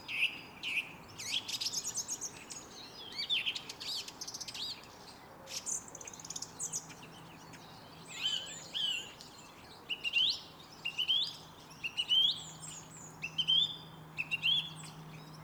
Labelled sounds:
Song Thrush (Turdus philomelos)